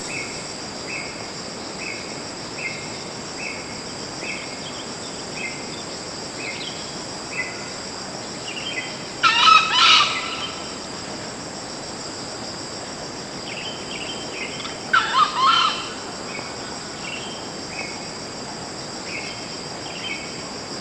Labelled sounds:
Green Junglefowl (Gallus varius)
- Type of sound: call
- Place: Pangandaran, Ciamis Regency, West Java, Indonesia
- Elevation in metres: 30
- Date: 1996-04-07